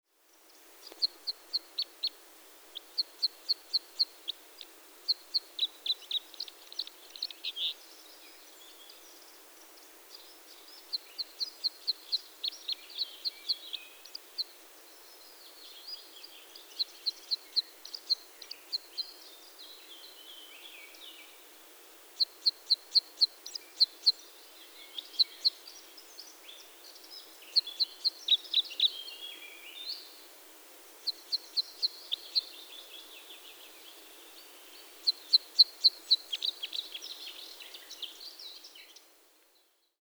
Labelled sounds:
Red Crossbill (Loxia curvirostra)
- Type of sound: song
- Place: Klyftamon Västergötland, Sweden
- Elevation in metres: 150
- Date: 1977-05-08 00:00